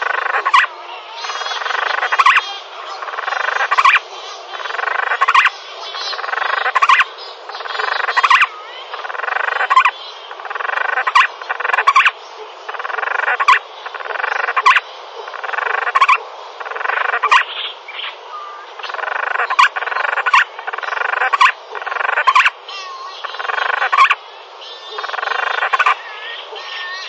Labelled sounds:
Band-rumped Storm Petrel (Hydrobates castro)
- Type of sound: song